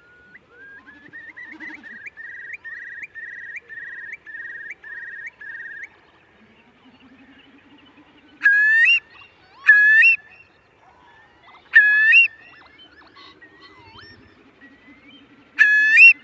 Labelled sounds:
Eurasian Curlew (Numenius arquata)